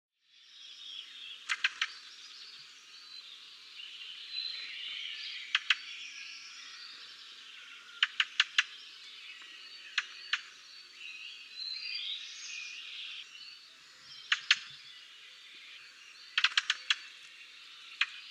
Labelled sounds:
Ring Ouzel (Turdus torquatus)
- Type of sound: call
- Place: Le Dévoluy, Hautes-Alpes, Provence-Alpes-Côte d'Azur, France
- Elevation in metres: 1000
- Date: 2011-05-17